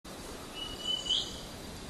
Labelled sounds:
Peruvian Tyrannulet (Zimmerius viridiflavus)
- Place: Peru Affluente, Amazonas, Peru
- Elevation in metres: 1200
- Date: 2006-06-28 12:00